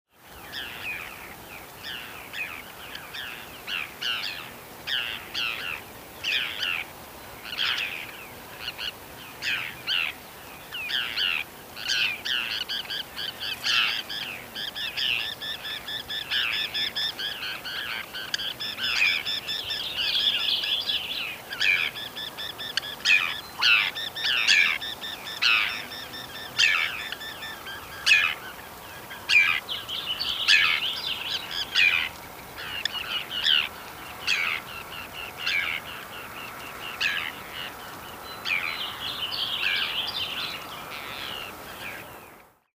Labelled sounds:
Forster's Tern (Sterna forsteri)
- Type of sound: flight call
- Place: Otay Lakes, San Diego Co., California, United States
- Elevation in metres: 140
- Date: 2015-05-03 08:44
- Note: two flew by with fish